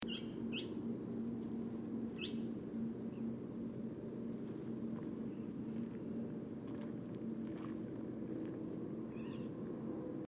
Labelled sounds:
Spotted Crake (Porzana porzana)
- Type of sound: call
- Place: Yanbu Al Bahr, Al Madinah Province, Saudi Arabia
- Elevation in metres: 20
- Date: 2018-11-06 19:00